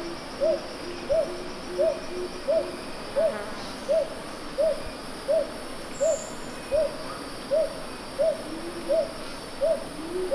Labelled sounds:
Bronze Ground Dove (Pampusana beccarii)
- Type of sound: song